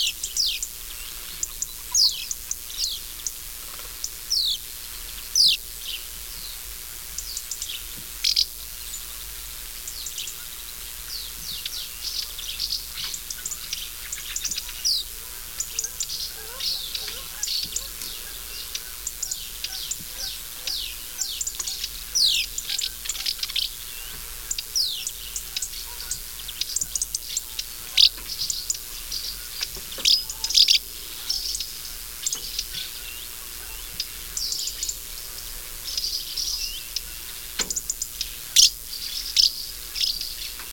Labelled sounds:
Common House Martin (Delichon urbicum)
- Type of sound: Call